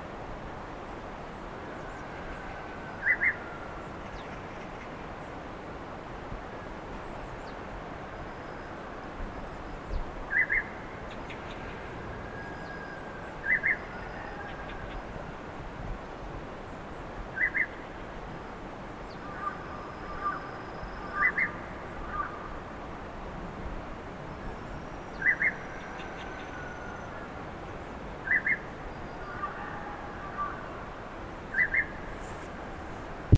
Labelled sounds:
Black-streaked Scimitar Babbler (Erythrogenys gravivox)
- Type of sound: song